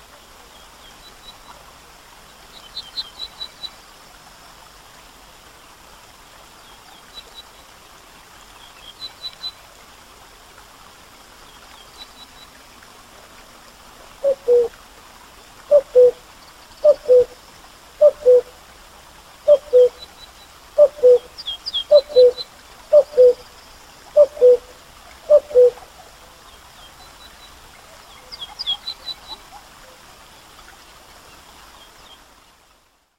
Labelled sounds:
Common Cuckoo (Cuculus canorus)
- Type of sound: song